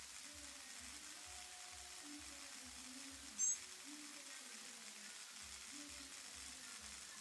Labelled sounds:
Spotted Flycatcher (Muscicapa striata)
- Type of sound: nocturnal flight call
- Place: Pléhédel, Côtes-d'Armor, Bretagne, France
- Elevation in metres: 90
- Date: 2023-06-11 04:00